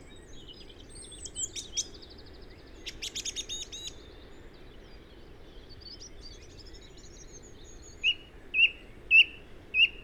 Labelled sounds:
Song Thrush (Turdus philomelos)
- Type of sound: song